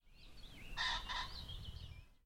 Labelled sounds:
Common Pheasant (Phasianus colchicus)
- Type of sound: song
- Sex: male
- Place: Pevestorfer Wiesen, Hoehbeck, Niedersachsen, Germany
- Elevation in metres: 20
- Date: 2016-05-05 05:00